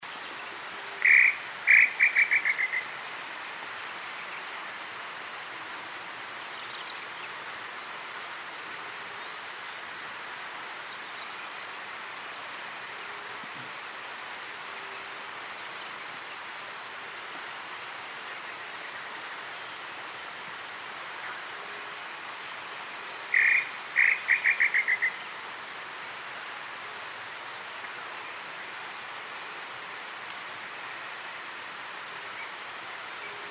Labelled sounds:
Tataupa Tinamou (Crypturellus tataupa)
- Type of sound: song
- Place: Palmeiras, Chapada Diamantina, Bahia., Brazil
- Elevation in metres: 750
- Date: 1999-05-04 07:40